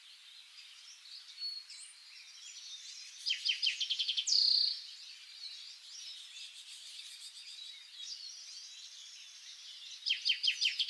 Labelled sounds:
Spotted Towhee (Pipilo maculatus)
- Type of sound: song